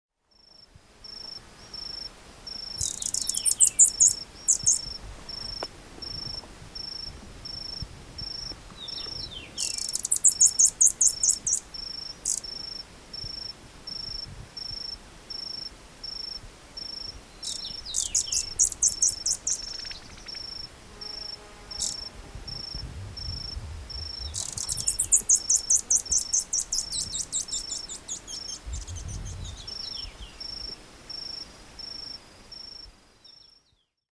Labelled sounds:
Tepui Goldenthroat (Polytmus milleri)
- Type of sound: song
- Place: Sección Capital Gran Sabana, La Gran Sabana, Bolívar, Venezuela
- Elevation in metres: 1400
- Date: 2004-11-15 06:00